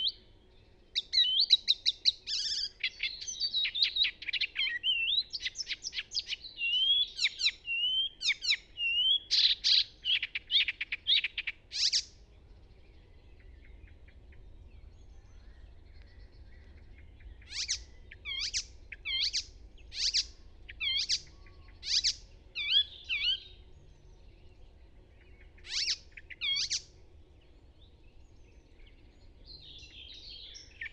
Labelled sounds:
Icterine Warbler (Hippolais icterina)